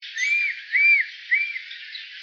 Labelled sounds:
Crested Serpent Eagle (Spilornis cheela)
- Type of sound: call
- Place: Chiang Mai, Amphoe Mueang Chiang Mai, Chang Wat Chiang Mai, Thailand
- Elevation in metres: 650
- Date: 2017-01-25 11:00